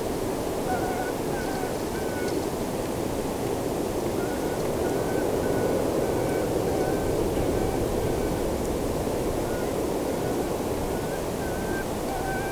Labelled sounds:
Gyrfalcon (Falco rusticolus)
- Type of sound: song